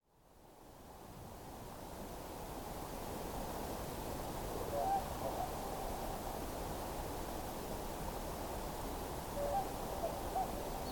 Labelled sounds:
Whooper Swan (Cygnus cygnus)
- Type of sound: flight call
- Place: Robertsfors Ö, Robertsfors Municipality, Västerbottens län, Sweden
- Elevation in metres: 0
- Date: 2022-07-26 22:00